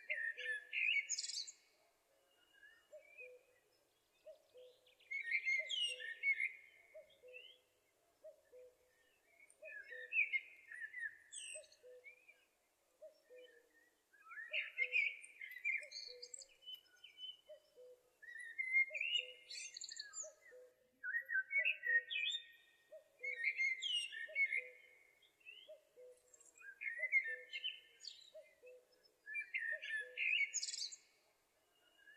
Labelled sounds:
Common Blackbird (Turdus merula)
- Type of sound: dusk song